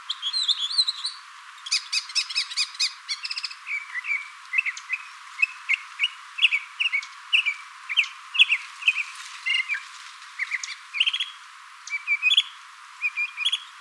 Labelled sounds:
Northern Mockingbird (Mimus polyglottos)
- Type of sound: Song